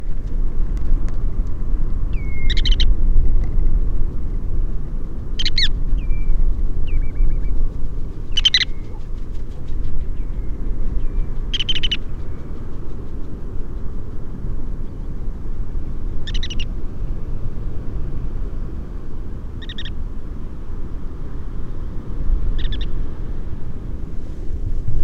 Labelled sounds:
Ruddy Turnstone (Arenaria interpres)
- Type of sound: flight call
- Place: Ireland (near Tacumshane), Wexford, County Wexford, Ireland
- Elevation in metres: 0
- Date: 2021-09-15 17:00